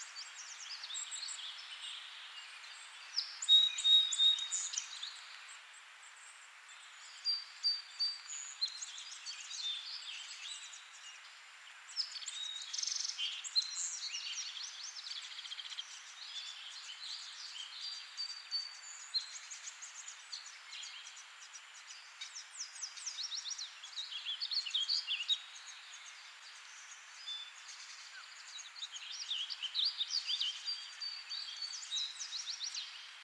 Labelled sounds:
Song Sparrow (Melospiza melodia)
- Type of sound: song